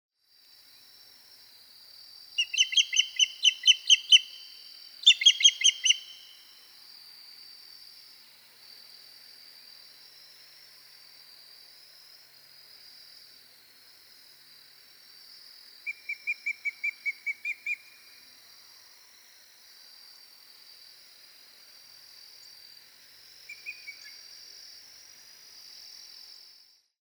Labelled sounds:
Western Osprey (Pandion haliaetus)
- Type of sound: call
- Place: Eco Pond, Flamingo, Everglades National Park, Florida, United States
- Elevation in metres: 0
- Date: 2014-01-26 09:26